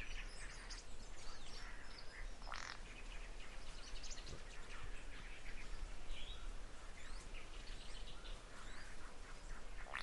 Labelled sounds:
Croaking Ground Dove (Columbina cruziana)
- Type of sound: song